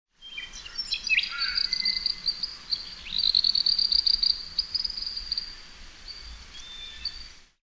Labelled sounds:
Black-fronted Dotterel (Elseyornis melanops)
- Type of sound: call
- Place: Bells Swamp, Victoria, Australia
- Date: 2023-10-14 12:00